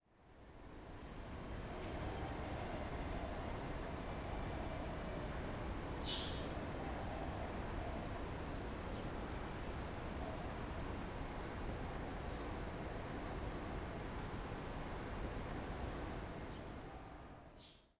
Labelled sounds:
Pale Thrush (Turdus pallidus)
- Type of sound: call
- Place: Tianlin Community, Shanghai, China
- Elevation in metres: 10
- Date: 2022-11-11 06:06